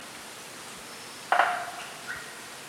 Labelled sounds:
Pale-billed Woodpecker (Campephilus guatemalensis)
- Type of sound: drumming
- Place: Barranca el Choncho, Jalisco, Mexico
- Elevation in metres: 200
- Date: 2002-03-28 17:30
- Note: ID certainty 100%. (Archiv. tape 143 side B track 18 seq. A)